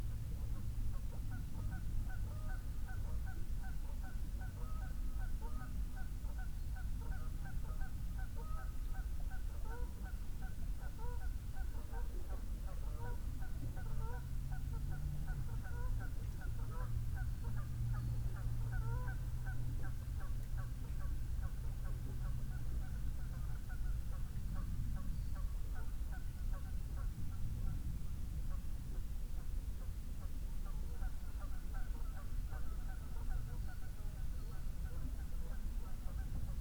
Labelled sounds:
Canada Goose (Branta canadensis)
- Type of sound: call, flight call
- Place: Municipality Of Leamington (near Wheatley), Essex County, Ontario, Canada
- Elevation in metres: 180
- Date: 2023-05-04 22:47